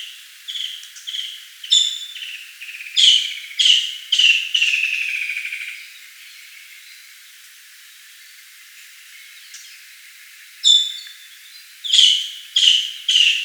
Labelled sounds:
Mangrove Kingfisher (Halcyon senegaloides)
- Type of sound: song